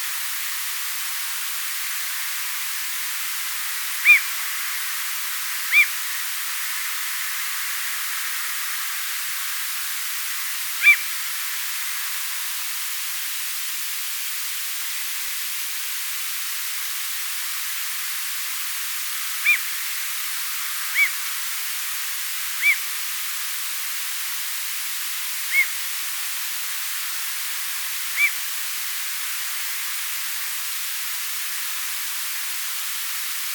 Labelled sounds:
Common Gull (Larus canus)
- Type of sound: nocturnal flight call